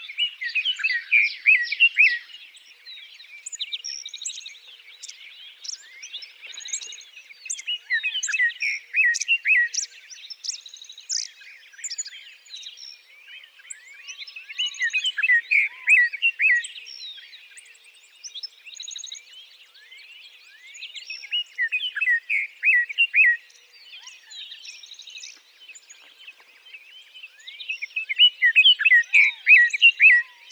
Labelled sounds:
Scott's Oriole (Icterus parisorum)
- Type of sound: dawn song